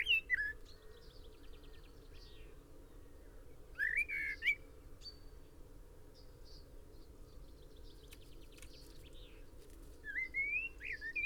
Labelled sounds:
Common Blackbird (Turdus merula)
- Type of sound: song